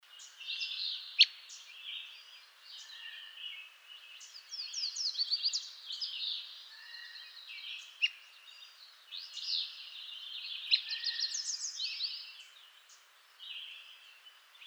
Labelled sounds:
Willow Flycatcher (Empidonax traillii)
- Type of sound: call
- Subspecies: brewsteri
- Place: Trout Creek, Wells Gray Provincial Park, British Columbia, Canada
- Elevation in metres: 700
- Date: 2014-06-28 08:05
- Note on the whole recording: these are the "whup" calls in the sense of Sedgwick's BNA account; also including some excited interaction type calls, e.g. at 2:22